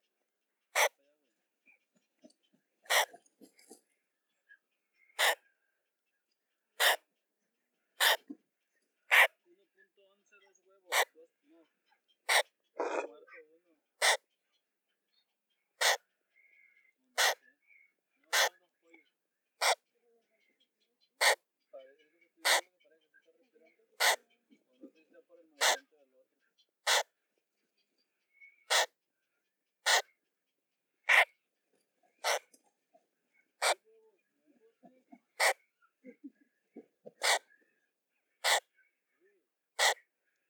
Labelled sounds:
Brown Pelican (Pelecanus occidentalis)
- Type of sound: call
- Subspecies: californicus
- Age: nestling
- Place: Topolobampo, Ahome, Sinaloa, Mexico
- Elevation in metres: 40
- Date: 2020-03-27 08:00